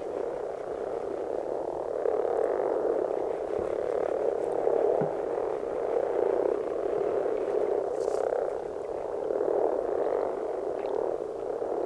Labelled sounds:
Common Frog (Rana temporaria)
- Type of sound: advertisement call